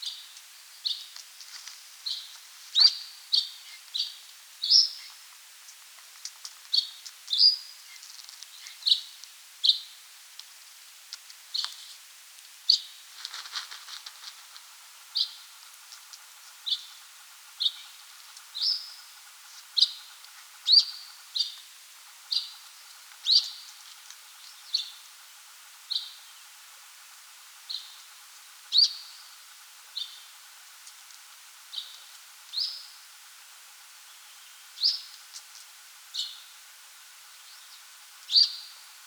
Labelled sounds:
Eurasian Crag Martin (Ptyonoprogne rupestris)
- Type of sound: alarm call, call, flight call, song, various calls
- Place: Parque Nacional de Monfragüe (near Torrejón el Rubio), Cáceres, Extremadura, Spain
- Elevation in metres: 260
- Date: 2018-07-01 07:00